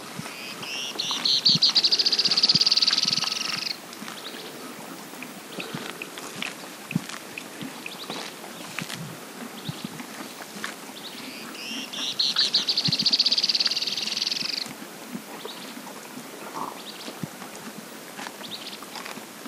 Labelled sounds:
Many-striped Canastero (Asthenes flammulata)
- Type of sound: song
- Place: La Muralla, Leimebamba, Amazonas, Peru
- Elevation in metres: 3200
- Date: 2002-07-20 6:30